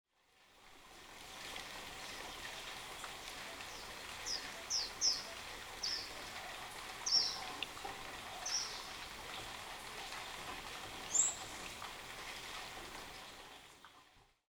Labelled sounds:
Swinhoe's White-eye (Zosterops simplex)
- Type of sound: flight call
- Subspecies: simplex
- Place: Tianlin Community, Shanghai, China
- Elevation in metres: 10
- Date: 2022-05-13 08:30
- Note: Sony PCM-D10 flight call in rain